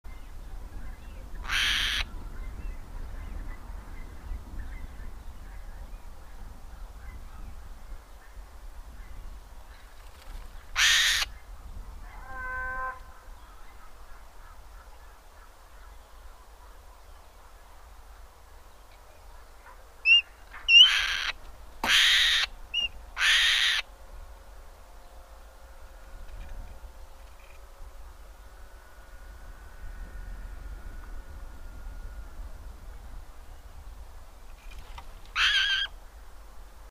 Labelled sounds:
Black-winged Kite (Elanus caeruleus)
- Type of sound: call, flight call
- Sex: female, male
- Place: espartinas, sevilla, andalucía, Spain
- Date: 2017-01-20